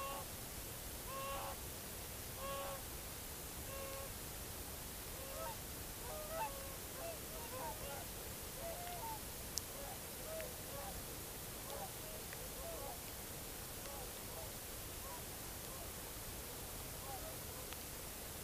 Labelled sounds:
Whooper Swan (Cygnus cygnus)